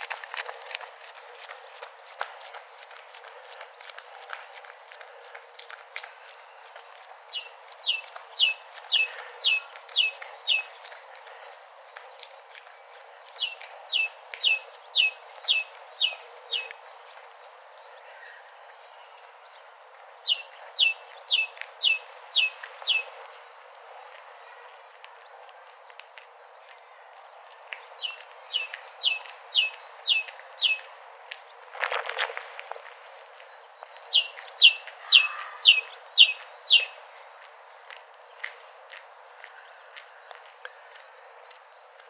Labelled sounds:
Great Tit (Parus major)
- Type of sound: song